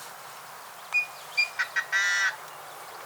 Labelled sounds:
Yellow-headed Blackbird (Xanthocephalus xanthocephalus)
- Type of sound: song
- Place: Carpenter Ranch, Routt County, Colorado, United States
- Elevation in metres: 2000
- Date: 2017-06-03 10:37
- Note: Natural vocalization from cattails around a small pond